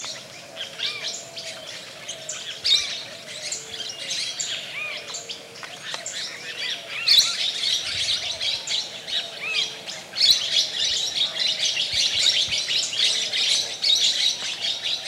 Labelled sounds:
Mexican Parrotlet (Forpus cyanopygius)
- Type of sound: call
- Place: Singayta, San Blas, Nayarit, Mexico
- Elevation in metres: 50
- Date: 2002-03-31 07:00
- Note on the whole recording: ID certainty 100%. (Archiv. tape 144 side B track 17 seq. B)